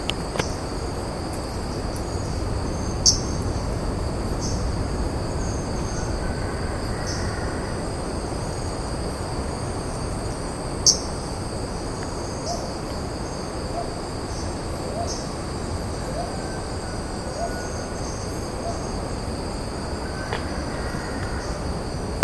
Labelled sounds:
Brown Hawk-Owl (Ninox scutulata)
- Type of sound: call
- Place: Kondang Merak, South Malang, East Java, Indonesia
- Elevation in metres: 2
- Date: 2016-09-01 05:30